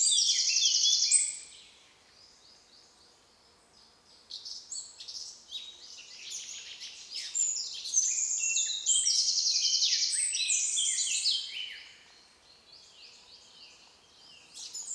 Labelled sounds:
Eurasian Wren (Troglodytes troglodytes)